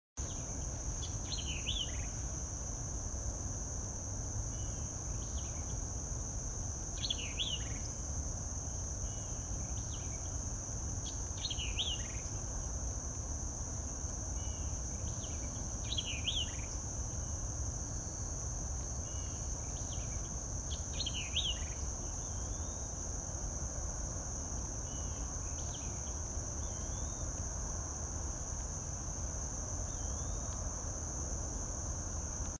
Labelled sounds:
White-eyed Vireo (Vireo griseus)
- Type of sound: song
- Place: Bear Creek Park, Houston, Harris County, Texas, United States
- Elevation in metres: 30
- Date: 2020-09-08 07:57